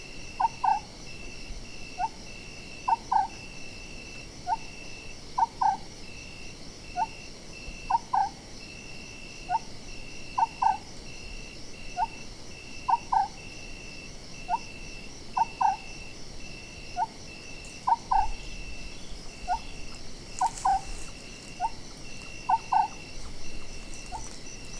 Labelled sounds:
Oriental Scops Owl (Otus sunia)
- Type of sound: call